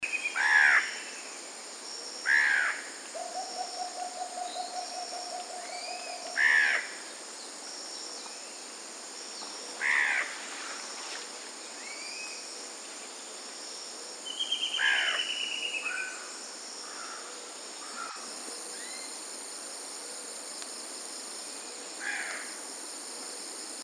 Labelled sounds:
Small Crow (Corvus samarensis)
- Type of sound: call
- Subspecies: samarensis
- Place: Near waterfall trail, Samar National Park, Eastern Visayas, Philippines
- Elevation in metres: 190
- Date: 2020-02-22 08:08